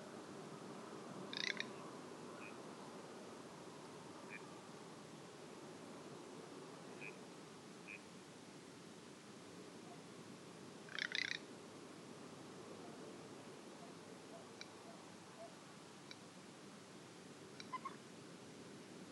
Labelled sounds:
Garganey (Spatula querquedula)
- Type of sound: nocturnal flight call